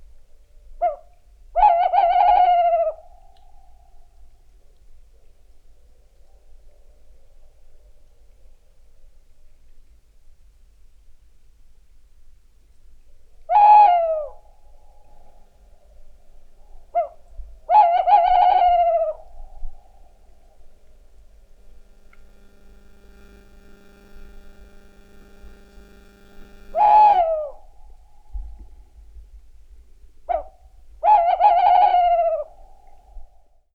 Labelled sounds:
Tawny Owl (Strix aluco)
- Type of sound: song